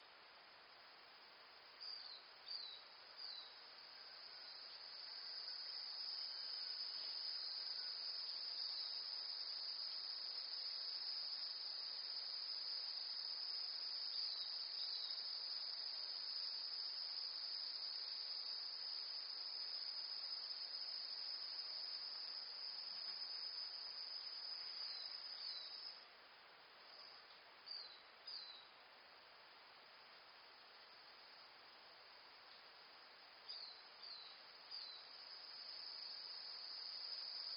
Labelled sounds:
Lemon-browed Flycatcher (Conopias cinchoneti)
- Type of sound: song
- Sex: female
- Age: adult
- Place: Apía, Risaralda Distrito de Manejo Integrado Cuchilla del San Juan, Colombia
- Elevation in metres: 2100
- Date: 2020-08-17 14:30